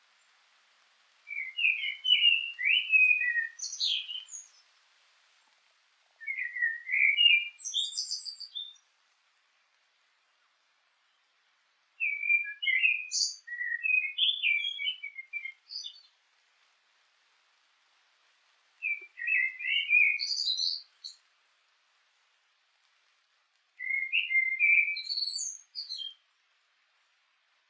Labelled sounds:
Common Blackbird (Turdus merula)
- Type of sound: song
- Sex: male
- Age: adult
- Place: Gmina Łabowa (near Czaczów), nowosądecki, Małopolskie, Poland
- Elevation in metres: 550
- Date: 2021-05-07 06:00